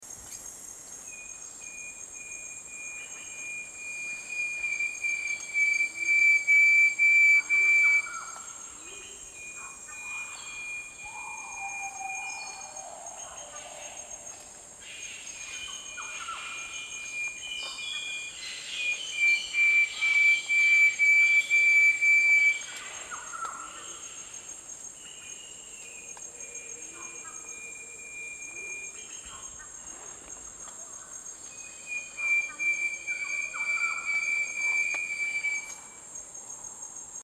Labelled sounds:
Blue Jewel-babbler (Ptilorrhoa caerulescens)
- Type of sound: song
- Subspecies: nigricrissus
- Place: Boys Town Road, Kiunga, Western Province, Papua New Guinea
- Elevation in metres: 60
- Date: 1996-08-04 15:30
- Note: Partly leader's tape?. Reference: NG1: 1:26:00-1:27:30